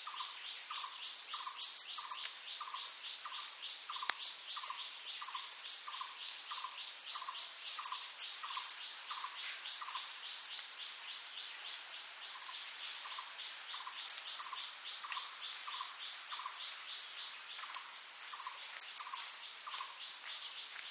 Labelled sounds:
Plain Flowerpecker (Dicaeum minullum)
- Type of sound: song